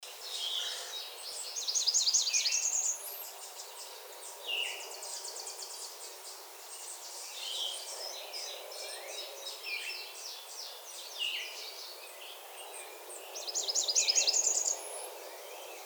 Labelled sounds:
Blackburnian Warbler (Setophaga fusca)
- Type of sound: song
- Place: Elsen's Hill, DuPage County, Illinois, United States
- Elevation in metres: 240
- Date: 2016-05-21 08:00